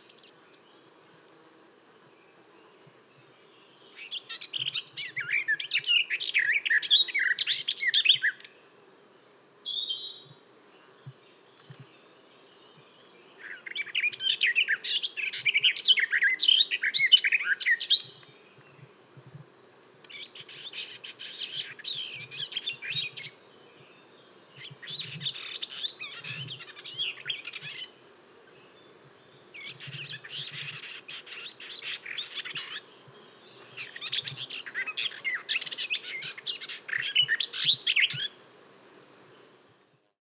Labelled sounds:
Garden Warbler (Sylvia borin)
- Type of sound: song